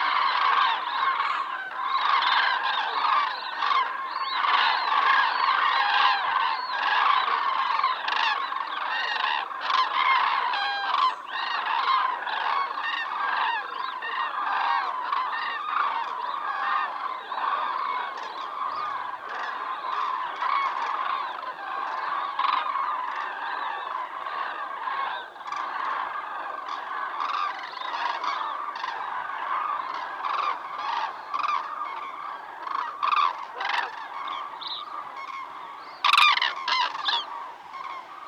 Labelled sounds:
Common Crane (Grus grus)
- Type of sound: call